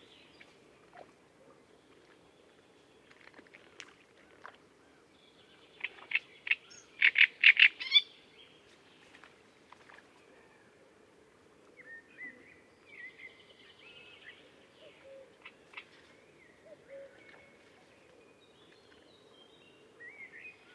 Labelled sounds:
Great Reed Warbler (Acrocephalus arundinaceus)
- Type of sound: song